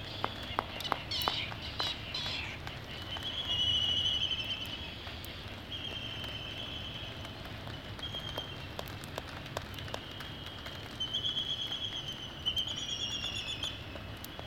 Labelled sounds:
Laysan Albatross (Phoebastria immutabilis)
- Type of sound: bill clappering